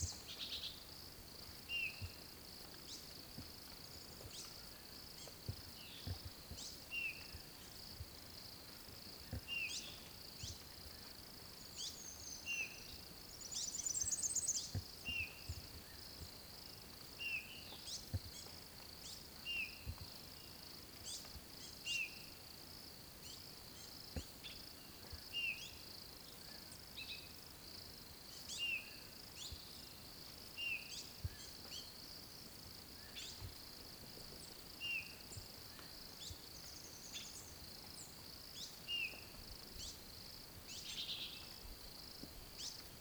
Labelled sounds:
Golden-rumped Euphonia (Chlorophonia cyanocephala)
- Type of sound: call
- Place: Corupá, Santa Catarina, Brazil
- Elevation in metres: 480
- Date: 2018-10-06 10:00